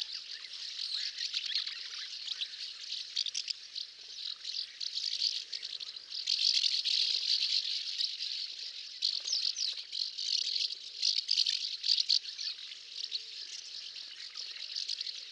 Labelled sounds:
Common House Martin (Delichon urbicum)